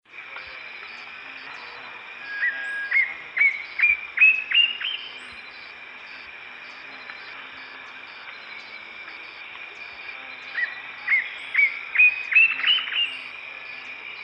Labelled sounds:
Black Antbird (Cercomacroides serva)
- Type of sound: alarm call, song
- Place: Parque Estadual Chandless, Santa Rosa do Purus, Acre, Brazil
- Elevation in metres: 260
- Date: 2008-08-03 7:05
- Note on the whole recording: DCB 622-4, natural and after play-back